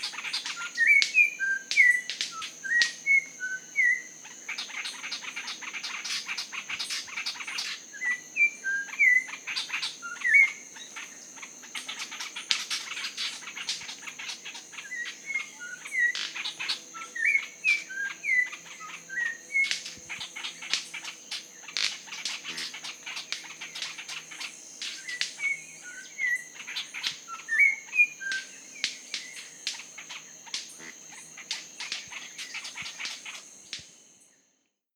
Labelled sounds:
Sooty Ant Tanager (Habia gutturalis)
- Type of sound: song